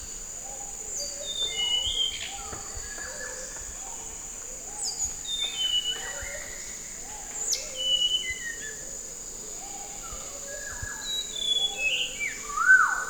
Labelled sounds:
Sulawesi Blue Flycatcher (Cyornis omissus)
- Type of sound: song
- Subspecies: omississimus
- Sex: male
- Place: Togean, Togian Islands, Indonesia
- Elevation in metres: 140
- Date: 2014-01-29 17:35
- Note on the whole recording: Ssp. newly described taxon (Rheindt et al. 2020) as Togian Jungle-Flycatcher, Cyornis omissus omississimus (Playback used more than 5 min before this rec.)